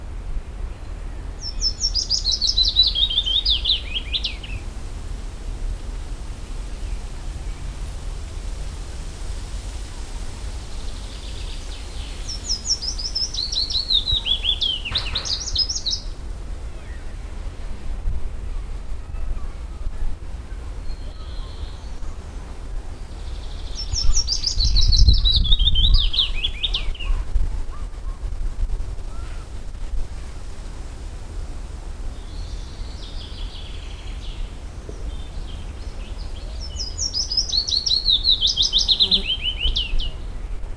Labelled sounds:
Willow Warbler (Phylloscopus trochilus)
- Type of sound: song
- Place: Palangos miesto savivaldybė (near Palanga), Palangos miesto savivaldybė, Klaipėda County, Lithuania
- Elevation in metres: 0
- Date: 2014-06-05 16:59
- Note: Dunes behind beach. Planted conifer woodland with some other bushes and tress mixed mainly in undergrowth